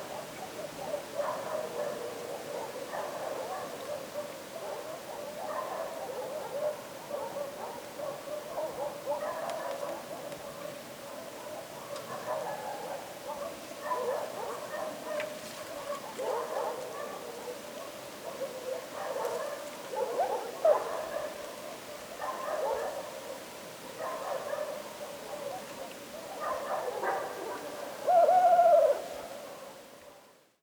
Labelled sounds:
Maghreb Owl (Strix mauritanica)
- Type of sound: song